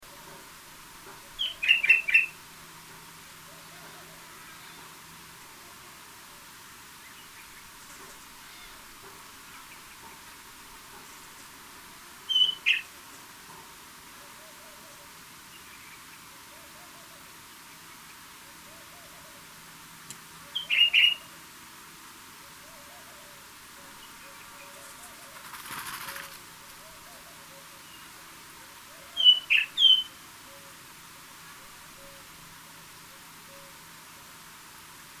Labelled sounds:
White-spectacled Bulbul (Pycnonotus xanthopygos)
- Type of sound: song
- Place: Mudayy, Dhofar Governorate, Oman
- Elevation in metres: 550
- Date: 2015-02-27 08:15
- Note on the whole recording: A bird sitting in a bush in a playground just next to a pool